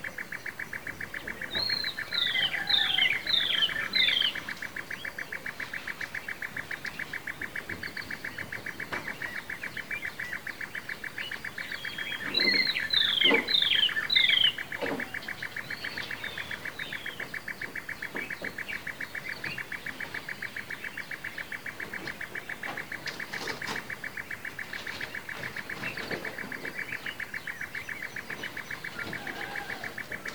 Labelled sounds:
Slender-tailed Nightjar (Caprimulgus clarus)
- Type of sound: song